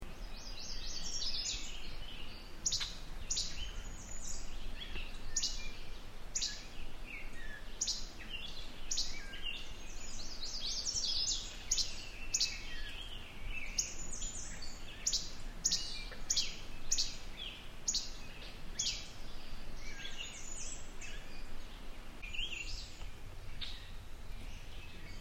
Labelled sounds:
Least Flycatcher (Empidonax minimus)
- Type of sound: song
- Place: Natchaug State Forest, Eastford, Windham County, Connecticut, United States
- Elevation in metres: 170
- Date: 2014-05-30 10:00
- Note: Ten meters up in tall trees bordering large pond. Two birds were seen, one on recording. Morning was sunny, about 65 degrees F